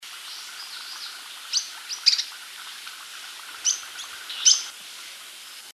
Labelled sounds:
Alagoas Tyrannulet (Phylloscartes ceciliae)
- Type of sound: call
- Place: Serra do Ouro, Estação Ecológica de Murici, Murici, Alagoas, Brazil
- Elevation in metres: 480
- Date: 2002-10-06 7:30
- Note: DCB 424-1